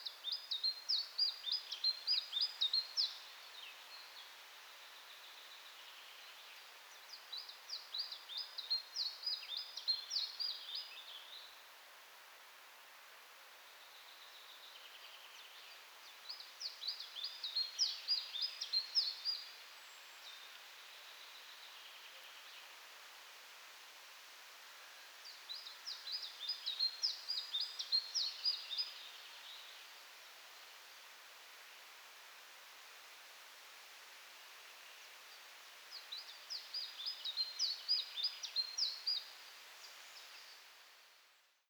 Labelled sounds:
Common Chiffchaff (Phylloscopus collybita)
- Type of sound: song